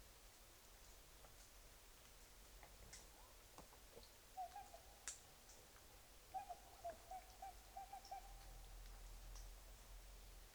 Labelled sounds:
Whooper Swan (Cygnus cygnus)
- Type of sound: call